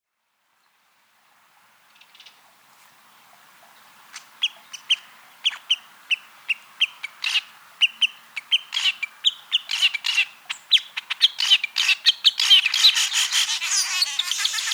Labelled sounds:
Cape Weaver (Ploceus capensis)
- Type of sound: song
- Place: Langebaan Country Estate, Western Cape, South Africa
- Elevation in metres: 10
- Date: 2017-05-10 10:00
- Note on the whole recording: A long sequence from a male singing his amazing swizzlign song. In sparse coastal scrub, about 2m up, in the shade. Right outside my office, so I just stuck the mic out of the window